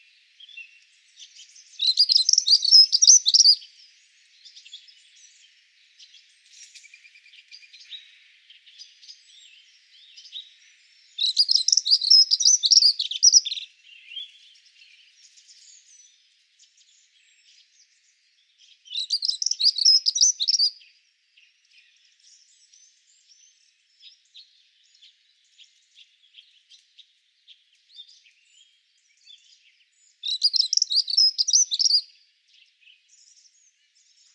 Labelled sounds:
Dunnock (Prunella modularis)
- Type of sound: song
- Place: Plélan-le-Grand, Ille-et-Vilaine, Bretagne, France
- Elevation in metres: 140
- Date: 2020-01-22 08:31